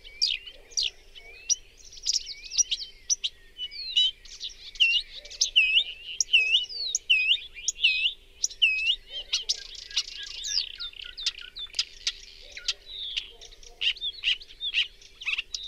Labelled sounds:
Marsh Warbler (Acrocephalus palustris)
- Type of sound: song